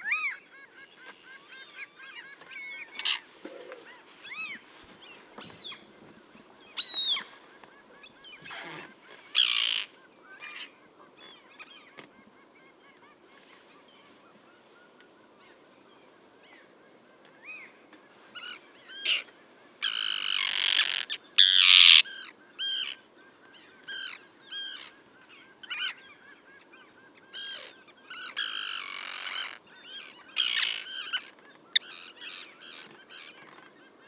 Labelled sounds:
Common Tern (Sterna hirundo)